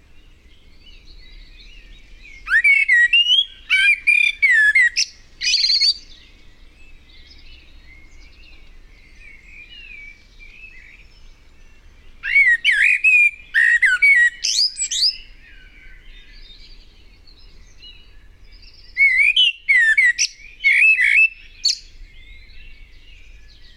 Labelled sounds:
Common Blackbird (Turdus merula)
- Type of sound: song